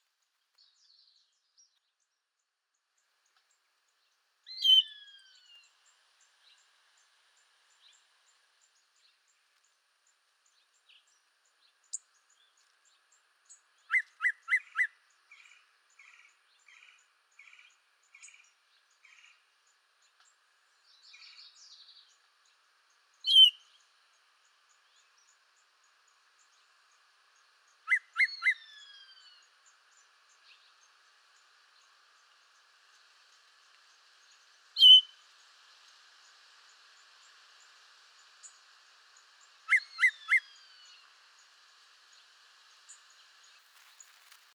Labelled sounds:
Yellow-breasted Chat (Icteria virens)
- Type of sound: song